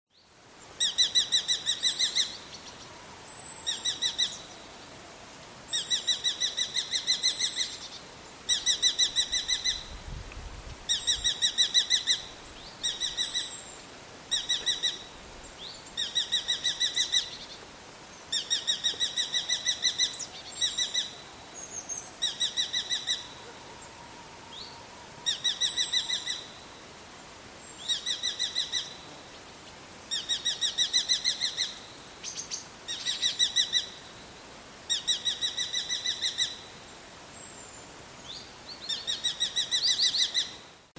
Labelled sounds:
Eurasian Hobby (Falco subbuteo)
- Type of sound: alarm call
- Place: Mt. Subasio Regional Park, Umbria Region, Italy
- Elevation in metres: 650
- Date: 2015-08-21 09:30
- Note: An adult perched on a tree and callling,alarmed by my presence